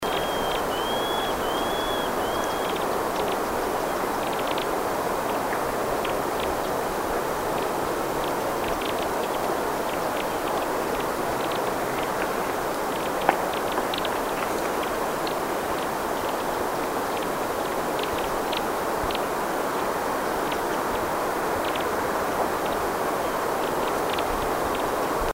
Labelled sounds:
Alpine Accentor (Prunella collaris)
- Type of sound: call
- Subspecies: nipalensis
- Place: Pele La, Bhutan
- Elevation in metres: 3400
- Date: 2012-11-08 09:30
- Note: Very quiet contact calls from several birds that we spooked from the side of the road to a tree. Think there might be a Kestrel in the background